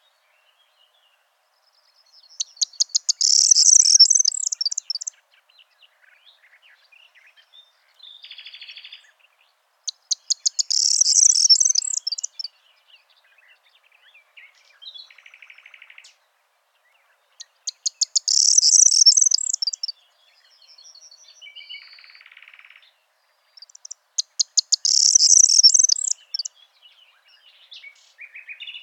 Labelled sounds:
Corn Bunting (Emberiza calandra)
- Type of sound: song